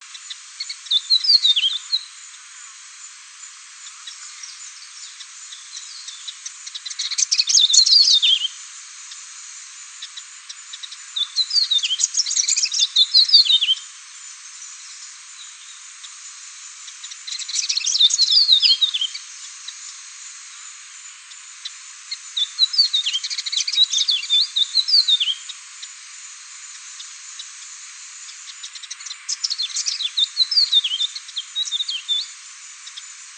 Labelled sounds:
Livingstone's Flycatcher (Erythrocercus livingstonei)
- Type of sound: call, song
- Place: Mbatamila, Mecula, Niassa, Mozambique
- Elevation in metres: 460
- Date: 2016-12-07 11:50
- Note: Two small groups of Livingstone's Flycatcher were on two sides of a clearing and one or two individuals flying back and forth making a lot of noise. It looked like some sort of territorial interaction but based on who could sing the loudest, rather than any overt fighting